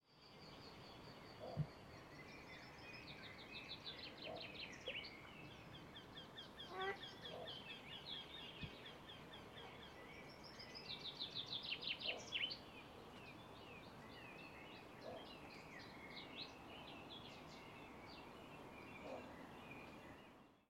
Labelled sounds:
Little Bittern (Ixobrychus minutus)
- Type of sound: song
- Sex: male
- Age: adult
- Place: Santo Estêvão (near Chaves), Chaves, Vila Real, Portugal
- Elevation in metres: 360
- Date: 2021-06-15 18:00